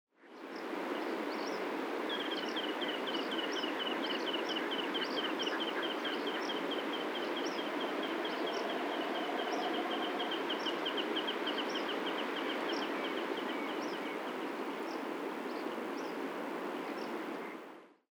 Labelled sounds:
Chusquea Tapaculo (Scytalopus parkeri)
- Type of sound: song
- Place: Bosque Paja Blanca, Chota, Cajamarca, Peru
- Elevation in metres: 2900
- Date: 2008-08-10 6:05